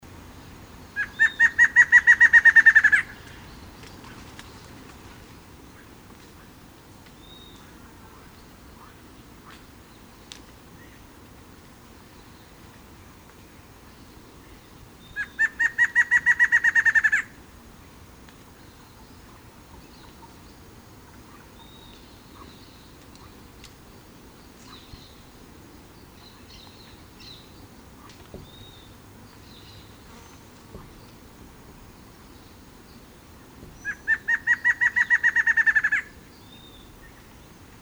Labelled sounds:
Chestnut-backed Antshrike (Thamnophilus palliatus)
- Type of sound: song
- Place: Reserva Biológica de Sooretama, ES, Brazil
- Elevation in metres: 60
- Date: 1999-04-28 08:00